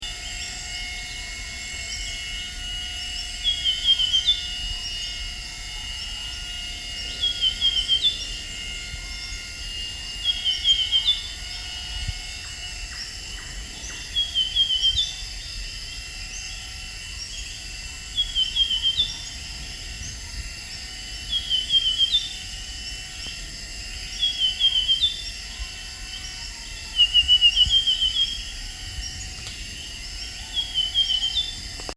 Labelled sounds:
Pale Blue Flycatcher (Cyornis unicolor)
- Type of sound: song
- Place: Panti Bird Sanctuary, Johor, Malaysia
- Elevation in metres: 30
- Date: 2017-04-16 08:45